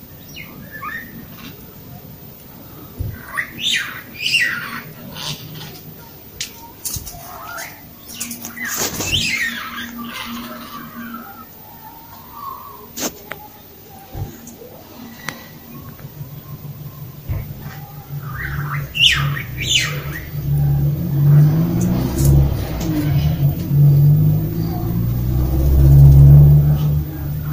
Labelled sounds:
Satin Bowerbird (Ptilonorhynchus violaceus)
- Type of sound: song